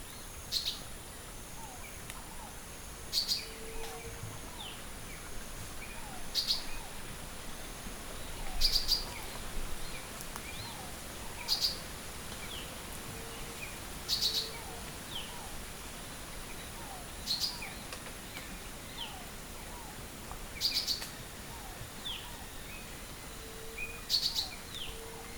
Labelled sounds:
Violaceous Euphonia (Euphonia violacea)
- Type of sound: call
- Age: adult
- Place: Estreito, Maranhão Fazenda Monte pio, Brazil
- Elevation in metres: 240
- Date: 2023-07-08 15:55
- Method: in the hand